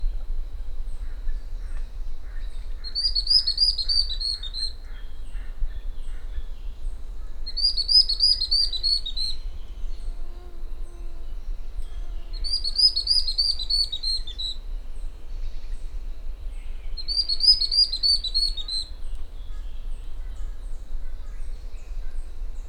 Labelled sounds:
White-bibbed Antbird (Myrmoderus loricatus)
- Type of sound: song
- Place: Macarani, Bahia, Brazil
- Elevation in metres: 320
- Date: 2016-09-21 10:00